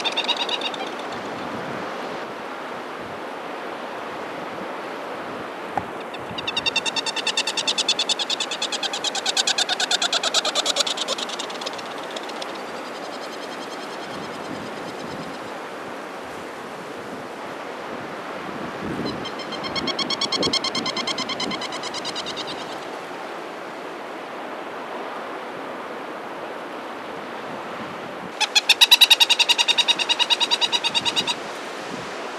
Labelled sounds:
Herald Petrel (Pterodroma heraldica)
- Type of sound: call